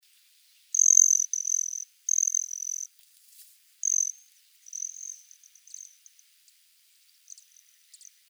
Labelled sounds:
Broad-tailed Hummingbird (Selasphorus platycercus)
- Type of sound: wing whine
- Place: Portal, Arizona, United States
- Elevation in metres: 1400
- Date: 2013-03-07 07:03
- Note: wing whine taking off from a perch and flying away (i.e., pretty instant turn on of the use of the primary feather, but episodic with pattern of wing manipulation)